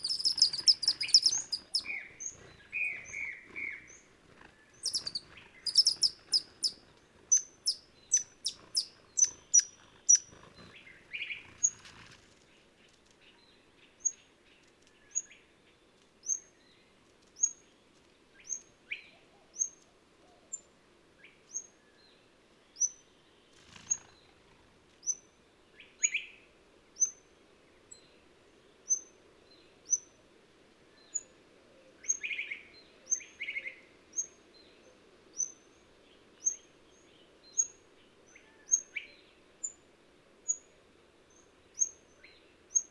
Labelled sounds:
Blue-throated Mountaingem (Lampornis clemenciae)